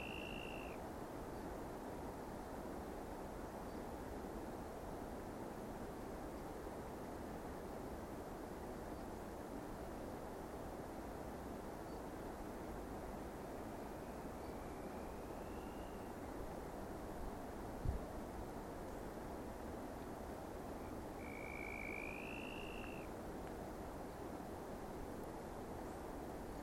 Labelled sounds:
Stripe-headed Antpitta (Grallaria andicolus)
- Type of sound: song